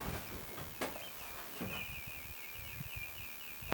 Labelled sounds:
Common Greenshank (Tringa nebularia)
- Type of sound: call, flight call
- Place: Swale District (near Oare), Kent, England, United Kingdom
- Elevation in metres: 0
- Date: 2020-07-31 12:35